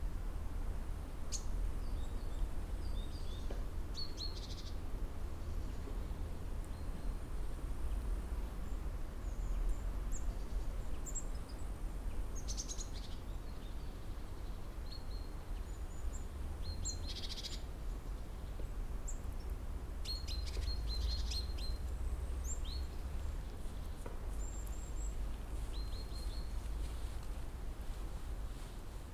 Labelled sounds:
Great Tit (Parus major)
- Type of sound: call
- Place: Verkių seniūnija (near Vilnius), Vilniaus miesto savivaldybė, Vilnius County, Lithuania
- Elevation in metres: 110
- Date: 2013-09-09 12:00
- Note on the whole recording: Some bits from the recording edited to shorten long spaces and very noisy parts. Recorded with DVR Olympus DN650